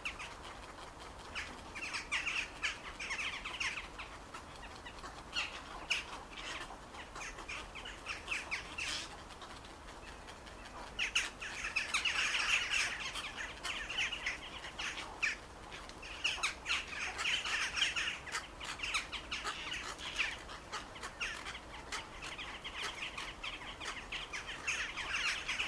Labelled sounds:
Western Jackdaw (Coloeus monedula)
- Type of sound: call